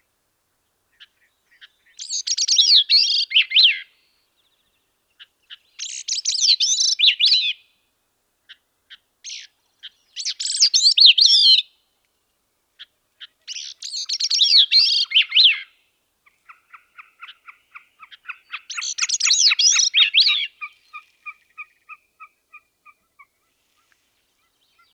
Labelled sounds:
Grey-cheeked Thrush (Catharus minimus)
- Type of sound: song